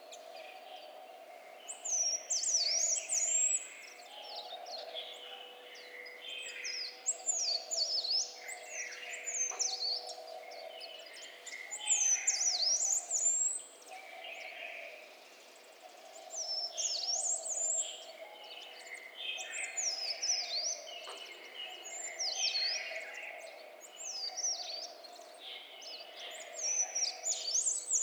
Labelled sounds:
Yellow-browed Warbler (Phylloscopus inornatus)